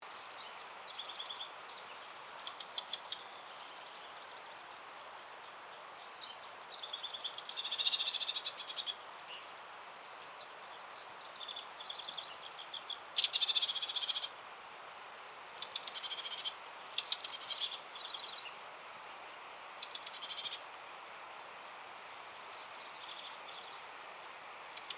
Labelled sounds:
Bridled Titmouse (Baeolophus wollweberi)
- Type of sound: call, song
- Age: adult
- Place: Third Crossing Day Use Area, Gila County, Arizona, United States
- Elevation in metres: 1600
- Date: 2022-05-05 05:30
- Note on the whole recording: About 5m away in juniper adjacent to riparian